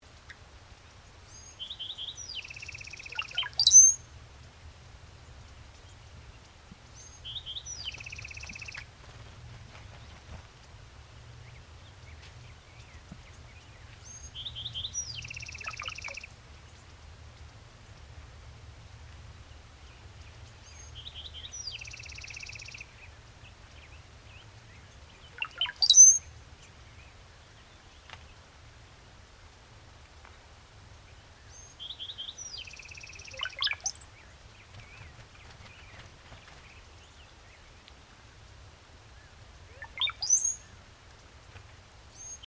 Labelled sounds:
Brown-headed Cowbird (Molothrus ater)
- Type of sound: song
- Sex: male
- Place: Dayton, Nevada, United States
- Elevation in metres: 1800
- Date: 2019-05-27 11:00
- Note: About 20ft away in Pinyon-juniper forest, displaying for female